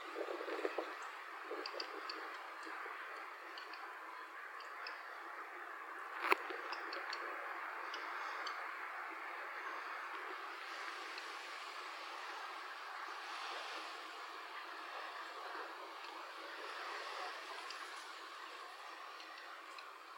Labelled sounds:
Black Redstart (Phoenicurus ochruros)
- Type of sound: call, song
- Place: Bobingen / Schwettinger -in Bayern, Germany
- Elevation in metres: 516
- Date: 2020-10-05